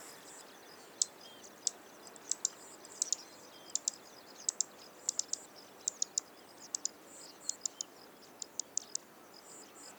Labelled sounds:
Zitting Cisticola (Cisticola juncidis)
- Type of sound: flight call
- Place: Amarapura, Mandalay, Myanmar
- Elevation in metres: 70
- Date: 2019-10-28 09:49